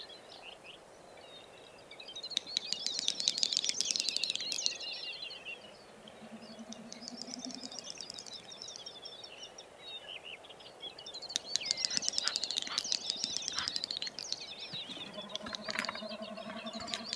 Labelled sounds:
Great Snipe (Gallinago media)
- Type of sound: lekking display mail